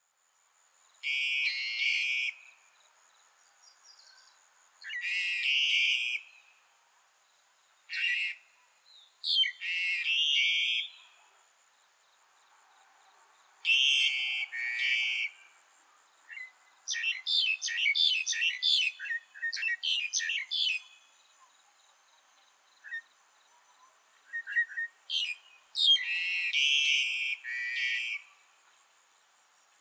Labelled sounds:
Black-collared Starling (Gracupica nigricollis)
- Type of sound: song
- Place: Nong Pen, Vientiane Prefecture, Laos
- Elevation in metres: 170
- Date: 2020-12-06 08:30